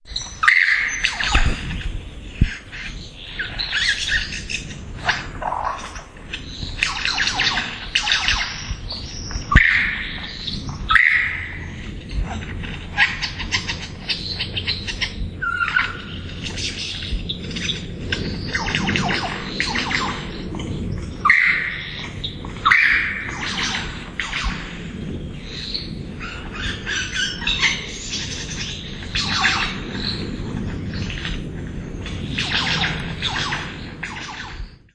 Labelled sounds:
Superb Lyrebird (Menura novaehollandiae)
- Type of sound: song
- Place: Royal National Park, New South Wales, Australia
- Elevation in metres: 60
- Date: 2013-09-22 10:30